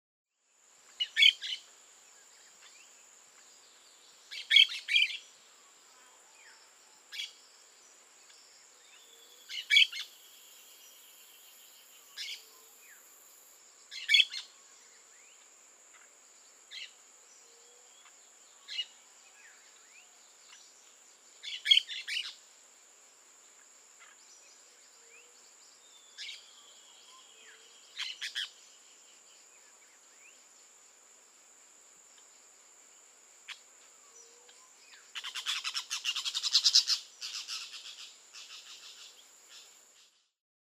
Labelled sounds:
Orange-chinned Parakeet (Brotogeris jugularis)
- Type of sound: call, song
- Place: Reserva Natural la Primavera, Ibagué, Tolima, Colombia
- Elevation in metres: 1100
- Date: 2017-06-09 15:30